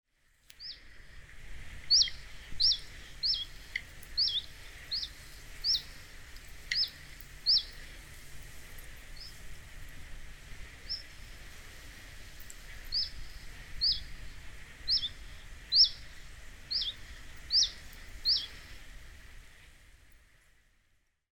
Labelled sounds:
Common Chiffchaff (Phylloscopus collybita)
- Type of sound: call, sweeoo call
- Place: Eemshaven, Eemsmond, Groningen, Netherlands
- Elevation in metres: 10
- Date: 2017-03-21 13:30